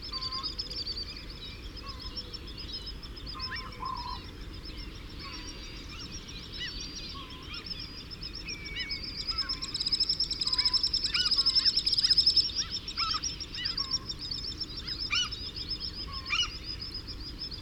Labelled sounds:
Common Gull (Larus canus)